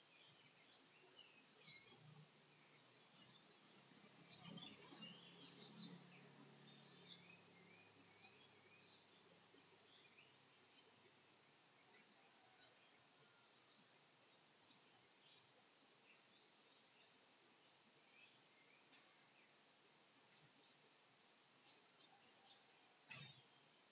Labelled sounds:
Red-whiskered Bulbul (Pycnonotus jocosus)